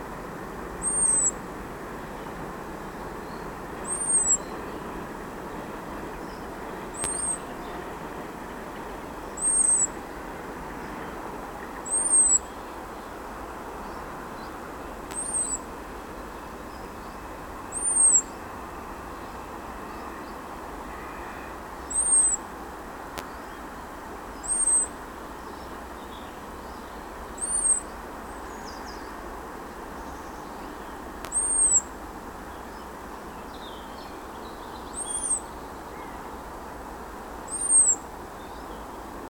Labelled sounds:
European Robin (Erithacus rubecula)
- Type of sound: alarm call